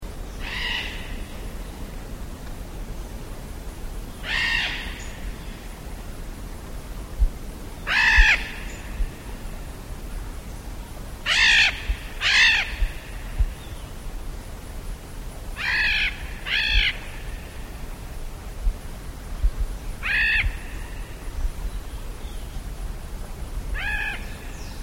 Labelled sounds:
Golden-collared Macaw (Primolius auricollis)
- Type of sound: flight call
- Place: Chillaguatas, Tariquia, Tarija, Bolivia
- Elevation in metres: 1200
- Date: 1992-10-07 16:30
- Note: A pair high on top of a tree. One or more passed by